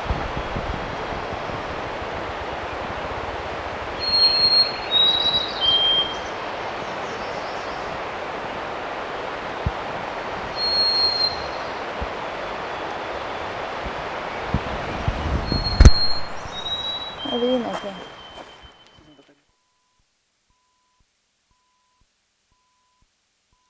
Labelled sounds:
White-throated Sparrow (Zonotrichia albicollis)